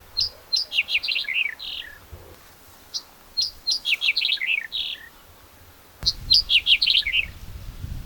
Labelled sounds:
Black-headed Bunting (Emberiza melanocephala)
- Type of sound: song
- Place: Yahyalı, Kayseri, Turkey
- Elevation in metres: 1400
- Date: 2017-06-18 15:30